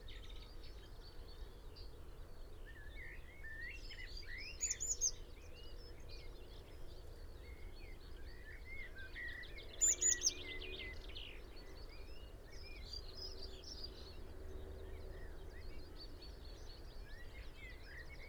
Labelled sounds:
Eurasian Blue Tit (Cyanistes caeruleus)
- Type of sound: call